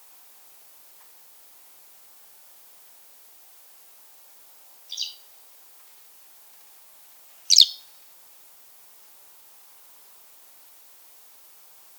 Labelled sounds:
Eurasian Skylark (Alauda arvensis)
- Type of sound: call, nocturnal flight call
- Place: Arnhem, Arnhem, Gelderland, Netherlands
- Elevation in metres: 10
- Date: 2019-10-24 01:13